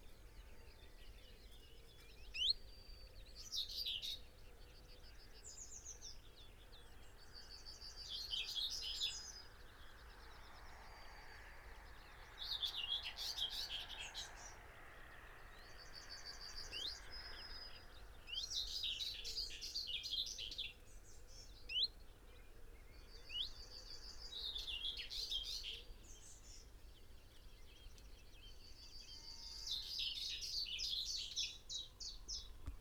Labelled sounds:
Common Chiffchaff (Phylloscopus collybita)
- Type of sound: call